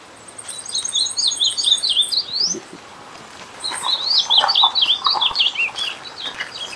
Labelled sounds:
Ultramarine Grosbeak (Cyanoloxia brissonii)
- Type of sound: song
- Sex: male
- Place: Sítio Pau Preto, Potengi-CE, Ceará, Brazil
- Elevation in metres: 550
- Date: 2019-01-05 15:54